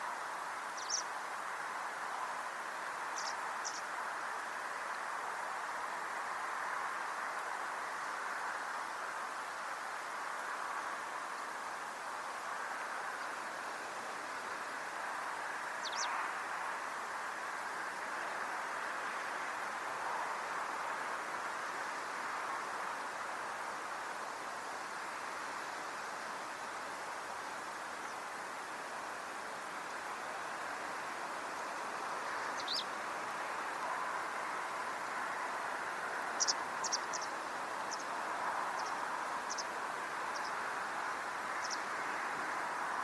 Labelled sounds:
White Wagtail (Motacilla alba)
- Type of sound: call, flight call, song
- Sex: male
- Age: adult
- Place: Litoral de Moledo, Caminha, Viana do Castelo, Portugal
- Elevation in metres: 10
- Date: 2022-11-26 10:51